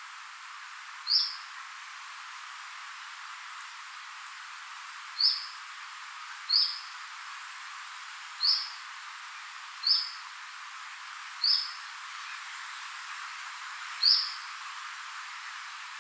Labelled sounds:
Common Chiffchaff (Phylloscopus collybita)
- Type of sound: call